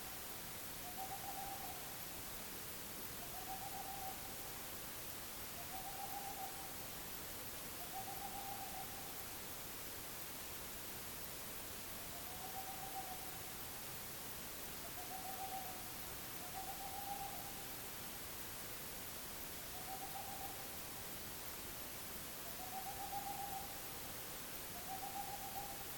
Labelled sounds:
Boreal Owl (Aegolius funereus)